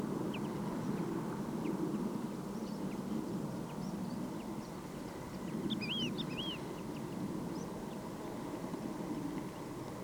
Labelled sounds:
Woodlark (Lullula arborea)
- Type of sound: flight call
- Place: Armorique Natural Regional Park (near Ouessant), Finistère, Bretagne, France
- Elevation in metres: 30
- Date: 2018-10-30 09:00